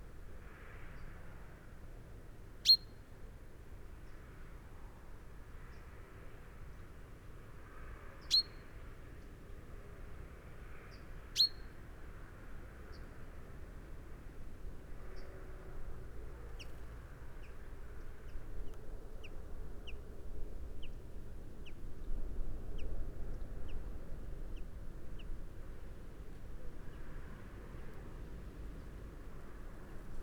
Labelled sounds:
Common Chaffinch (Fringilla coelebs)
- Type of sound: call
- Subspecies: coelebs
- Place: Ryedale District (near Helperthorpe), North Yorkshire, England, United Kingdom
- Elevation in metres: 80
- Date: 2021-01-30 08:58